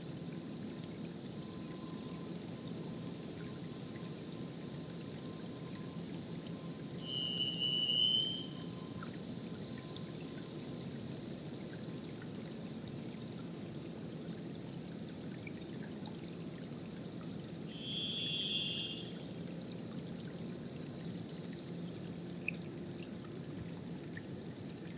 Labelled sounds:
Varied Thrush (Ixoreus naevius)
- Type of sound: song
- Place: Jasper Sky Tram parking lot, Jasper, Division No. 15, Alberta, Canada
- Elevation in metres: 1300
- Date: 2017-06-04 08:00
- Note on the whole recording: Hi, I listen to Varied Thrush and Red-breasted Nuthatch, but there's more